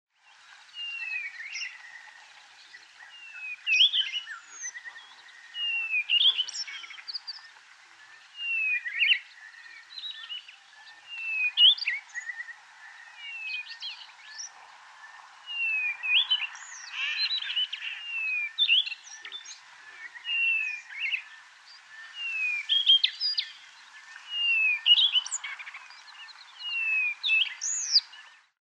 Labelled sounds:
Cape Robin-Chat (Cossypha caffra)